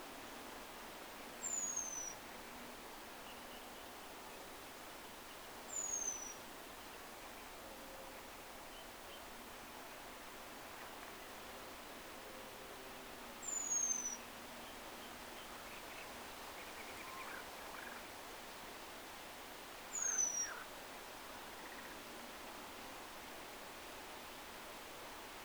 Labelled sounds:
Eurasian Penduline Tit (Remiz pendulinus)
- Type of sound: call